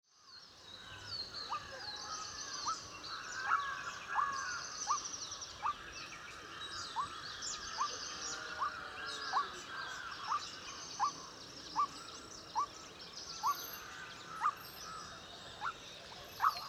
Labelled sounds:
White-breasted Waterhen (Amaurornis phoenicurus)
- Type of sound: song,call
- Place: Wildlife Institute of India Campus, Uttarakhand, India
- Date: 2019-04-13 6:20